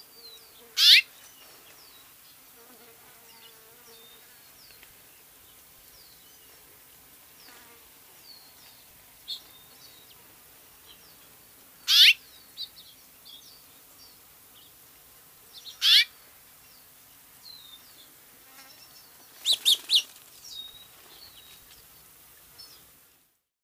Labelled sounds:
House Finch (Haemorhous mexicanus)